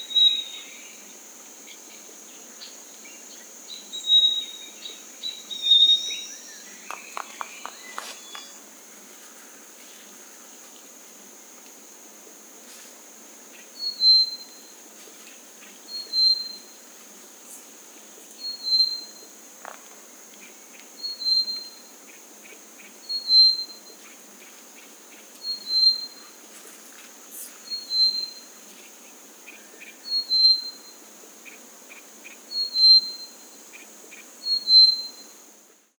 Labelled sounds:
Jameson's Wattle-eye (Platysteira jamesoni)